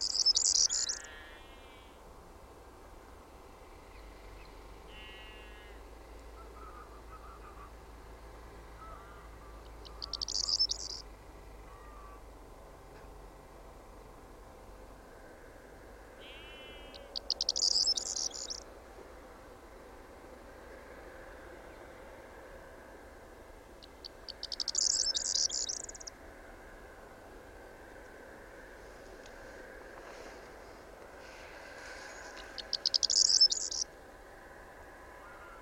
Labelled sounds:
Corn Bunting (Emberiza calandra)
- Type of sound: song